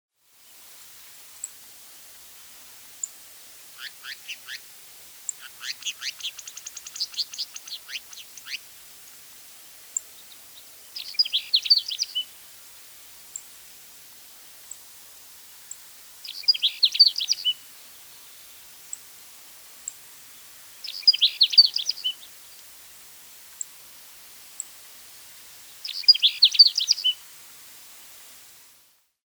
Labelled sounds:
Bell's Sparrow (Artemisiospiza belli)
- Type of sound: call, song
- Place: La Gloria Rd, San Benito County, California, United States
- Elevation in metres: 500
- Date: 2022-04-01 09:36
- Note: dzweet, tink, & song